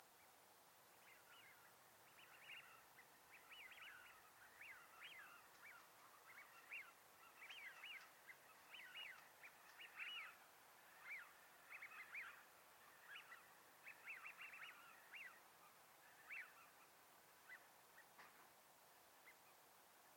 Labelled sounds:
Eurasian Wigeon (Mareca penelope)
- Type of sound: nocturnal flight call
- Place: Amersfoort, Amersfoort, Utrecht, Netherlands
- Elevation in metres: 30
- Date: 2021-03-22 21:00